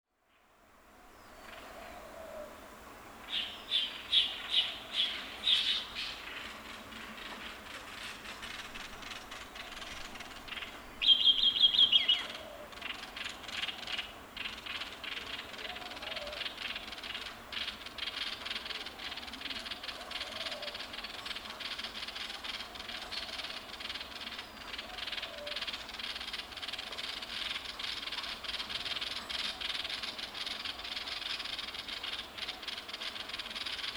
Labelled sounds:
Light-vented Bulbul (Pycnonotus sinensis)
- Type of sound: call, song
- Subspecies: sinensis
- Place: Tianlin Community, Shanghai, China
- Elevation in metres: 10
- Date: 2022-06-10 06:20